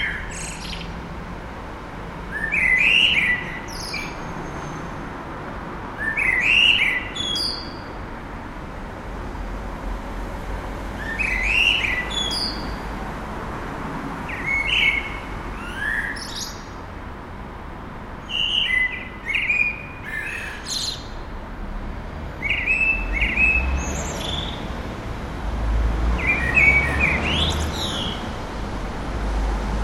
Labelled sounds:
Common Blackbird (Turdus merula)
- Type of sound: song